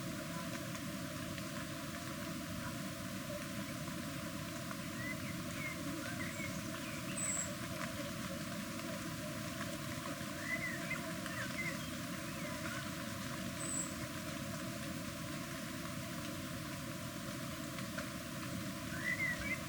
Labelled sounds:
Common Blackbird (Turdus merula)